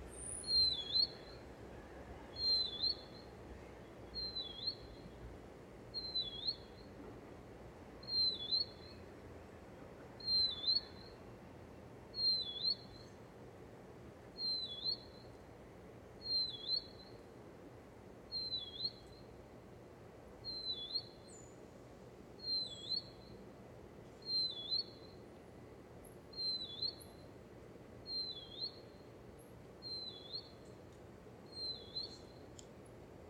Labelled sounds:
Band-winged Nightjar (Systellura longirostris)
- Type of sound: song